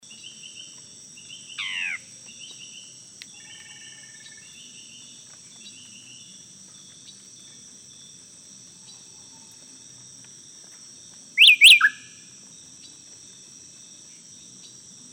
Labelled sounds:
Moustached Wren (Pheugopedius genibarbis)
- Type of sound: song
- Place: Borba, Amazonas, Brazil
- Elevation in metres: 30
- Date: 2004-08-15 17:45
- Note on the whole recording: Road past rubbish dump, on outskirts of town - degraded terra firme forest - vocalizations by same two birds after playback of recording XC211508